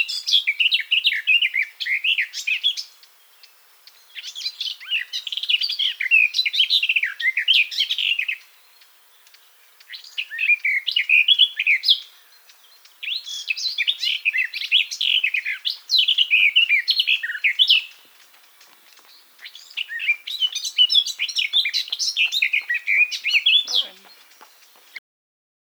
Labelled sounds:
Garden Warbler (Sylvia borin)
- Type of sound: song